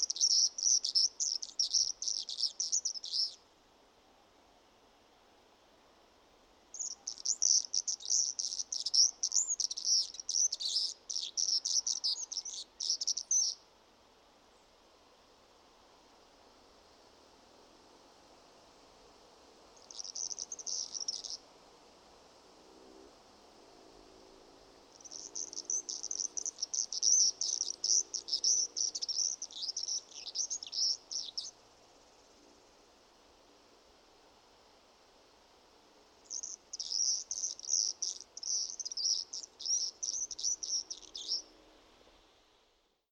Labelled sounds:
River Warbler (Locustella fluviatilis)
- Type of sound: female song